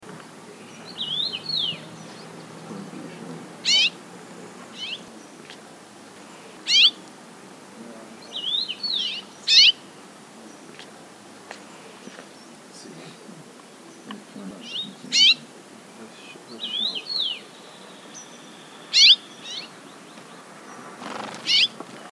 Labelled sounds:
Common Rosefinch (Carpodacus erythrinus)
- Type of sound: call, song
- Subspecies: roseatus
- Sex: male
- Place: Wolong-Balangshan Rd, tunnel area, Sichuan, China
- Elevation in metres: 3500
- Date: 2013-05-29 08:05
- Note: Same bird(s) as on XC161161